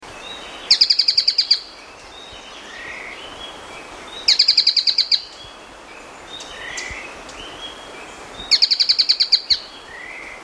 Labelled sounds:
Silvery-fronted Tapaculo (Scytalopus argentifrons)
- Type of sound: call
- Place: Finca Lerida, Chiriqui Province, Panama
- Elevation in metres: 1600
- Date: 2008-08-16 10:30